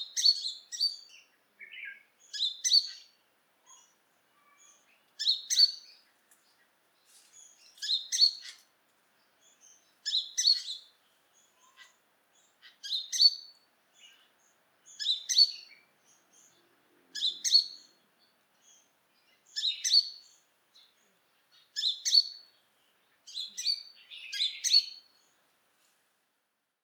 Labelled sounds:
Brown-throated Sunbird (Anthreptes malacensis)
- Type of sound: call